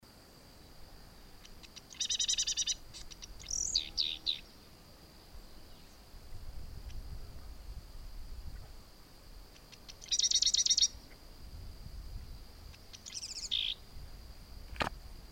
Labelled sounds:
Grass Wren (Cistothorus platensis)
- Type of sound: song
- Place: La Paz, Honduras
- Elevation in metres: 1700
- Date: 2015-08-02 07:00